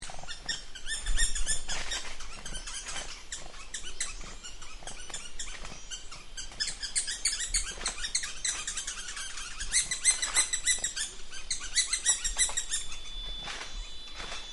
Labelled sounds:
Red-stained Woodpecker (Veniliornis affinis)
- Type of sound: call
- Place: Estancia Bello Horizonte, 20 km N Puerto Maldonado, Madre de Dios, Peru
- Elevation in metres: 220
- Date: 2011-08-24 09:57